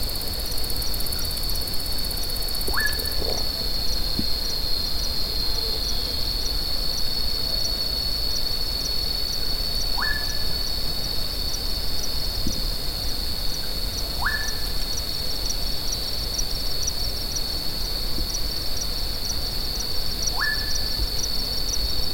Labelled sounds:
Black-headed Oriole (Oriolus larvatus)
- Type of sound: song